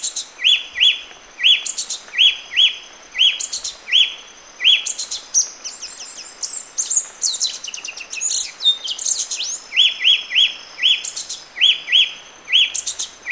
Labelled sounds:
Ochre-breasted Tanager (Chlorothraupis stolzmanni)